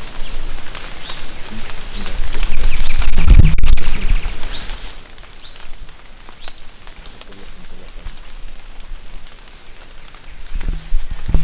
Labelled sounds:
Orange-eyed Flatbill (Tolmomyias traylori)